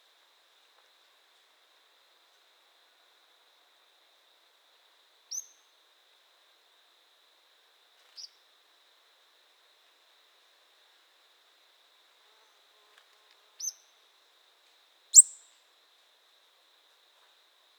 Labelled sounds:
Yellow-olive Flatbill (Tolmomyias sulphurescens)
- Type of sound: call?